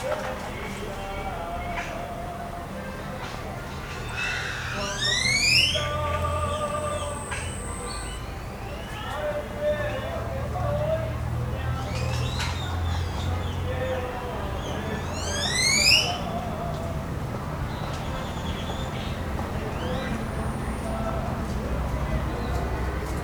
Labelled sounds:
Great-tailed Grackle (Quiscalus mexicanus)